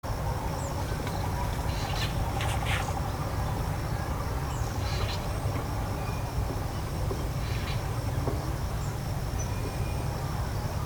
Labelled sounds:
Olive-backed Pipit (Anthus hodgsoni)
- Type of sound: flight call
- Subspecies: yunnanensis
- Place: Mong Hsat, Shan, Myanmar
- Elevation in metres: 550
- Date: 2015-10-28 09:00